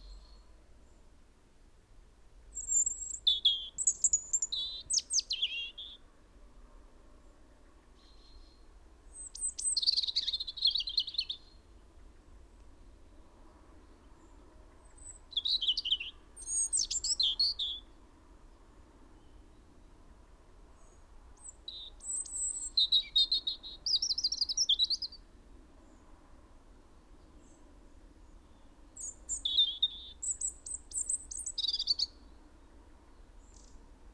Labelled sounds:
European Robin (Erithacus rubecula)
- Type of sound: song